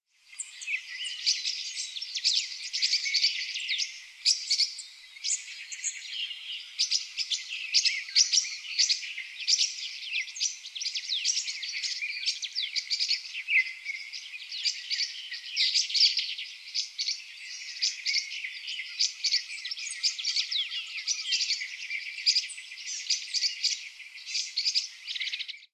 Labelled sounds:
Pacific Parrotlet (Forpus coelestis)
- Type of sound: call
- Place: El Limon, Lambayeque, Peru
- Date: 2007-12-25 10:45
- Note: ID certainty 100%. (Archiv. tape 521 side A track 148 seq. A)